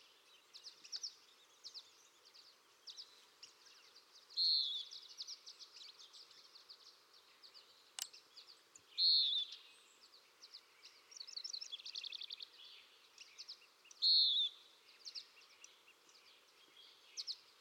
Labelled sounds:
Violet-green Swallow (Tachycineta thalassina)
- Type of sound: call